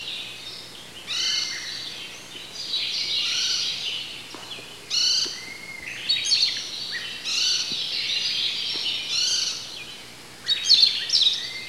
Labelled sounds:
Black-headed Nightingale-Thrush (Catharus mexicanus)
- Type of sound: call
- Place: Rancho El Cielo, Tamaulipas, Mexico
- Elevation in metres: 1000
- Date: 2000-06-04 12:00
- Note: ID certainty 100%. (Archiv. tape 103 side A track 32 seq. A)